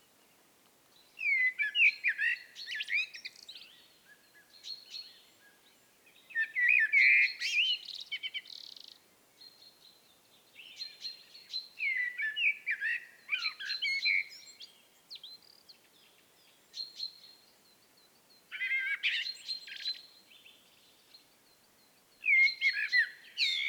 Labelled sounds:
Common Blackbird (Turdus merula)
- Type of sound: song